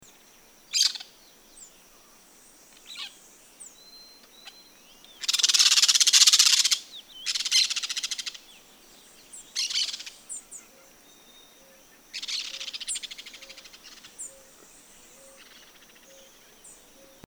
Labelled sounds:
Yellow-chevroned Parakeet (Brotogeris chiriri)
- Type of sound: canto
- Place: Serra da Curiosidade, Carolina-MA, Maranhão, Brazil
- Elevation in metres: 330
- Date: 2016-04-16 08:15
- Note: remarks:pousado e em voo; habitat:Mata Úmida de Baixão; recorder:Sony PCM-M10; microphone:Sennheiser ME-066; volume setting:6.; weather:Ensolarado